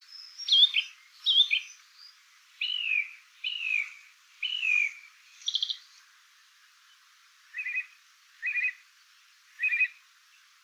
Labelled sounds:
Song Thrush (Turdus philomelos)
- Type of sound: song
- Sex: male
- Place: Lelystad, Lelystad, Flevoland, Netherlands
- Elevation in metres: 0
- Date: 2016-03-08 14:00